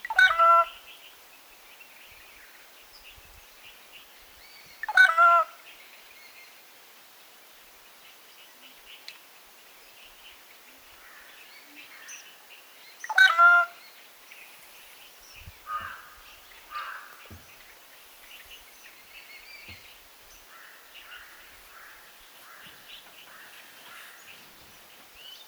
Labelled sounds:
Rufous Treepie (Dendrocitta vagabunda)
- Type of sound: call